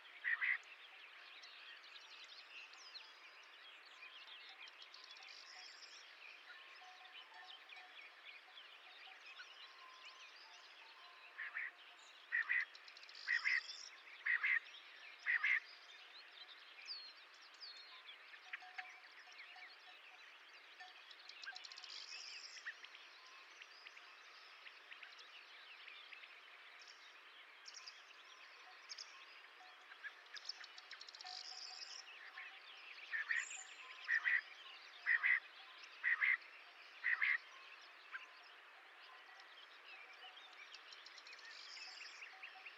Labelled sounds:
Common Quail (Coturnix coturnix)
- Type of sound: song